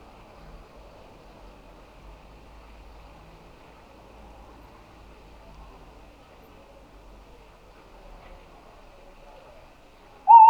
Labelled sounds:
Tawny Owl (Strix aluco)
- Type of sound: song